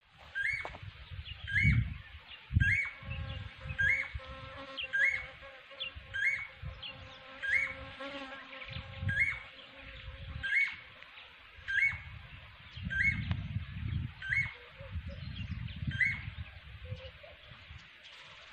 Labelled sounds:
Levaillant's Cuckoo (Clamator levaillantii)
- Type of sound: call
- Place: Mandegee farm, oloitoktok, Kenya
- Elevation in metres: 1500
- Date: 2020-01-14 11:24